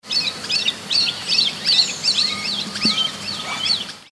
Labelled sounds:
Biscutate Swift (Streptoprocne biscutata)
- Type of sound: canto em voo
- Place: Gruta da Angelica, Sao Domingos-GO, Goiás, Brazil
- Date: 2017-12-14 17:50
- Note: habitat:Cerrado - Mata Ciliar; recorder:Sony PCM-M10; microphone:Não; volume setting:8.; weather:Nublado